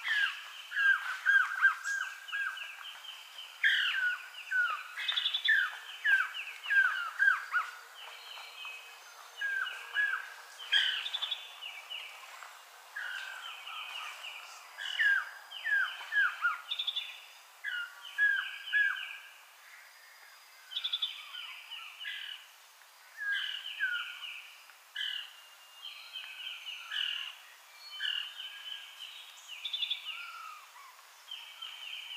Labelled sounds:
Collared Trogon (Trogon collaris)